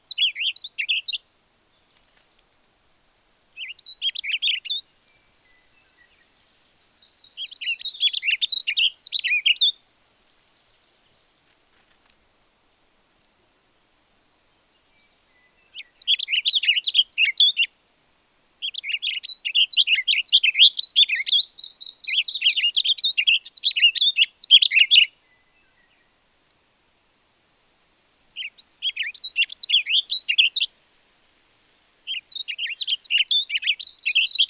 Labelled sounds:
Warbling Vireo (Vireo gilvus)
- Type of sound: song